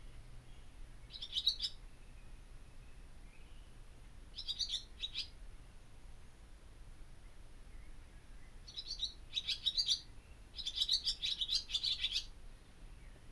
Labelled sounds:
Barn Swallow (Hirundo rustica)
- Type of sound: flight call, song
- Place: Ryedale District (near Helperthorpe), North Yorkshire, England, United Kingdom
- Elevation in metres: 80
- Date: 2017-06-21 03:50